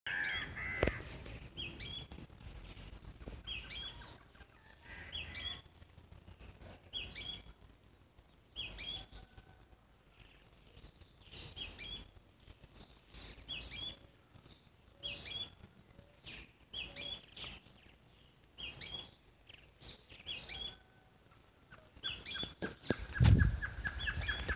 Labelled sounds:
Sooty-fronted Spinetail (Synallaxis frontalis)
- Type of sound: song
- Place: Martins, Rio Grande do Norte, Brazil
- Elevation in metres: 700
- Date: 2017-01-01 07:00